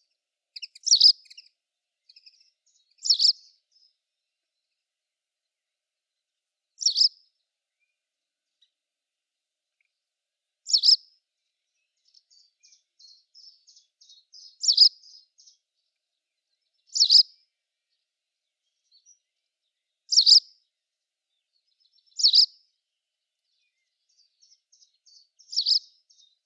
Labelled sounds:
White Wagtail (Motacilla alba)
- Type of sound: call